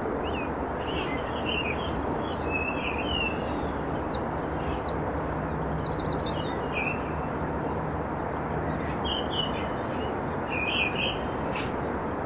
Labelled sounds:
Canada Goose (Branta canadensis)
- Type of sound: call